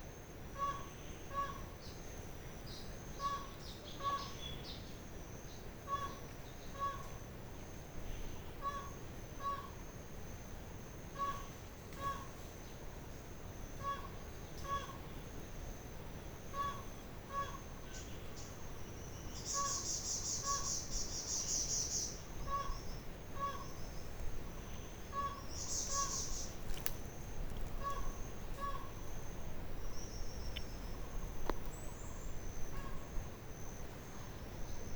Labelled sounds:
Slaty-legged Crake (Rallina eurizonoides)
- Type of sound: song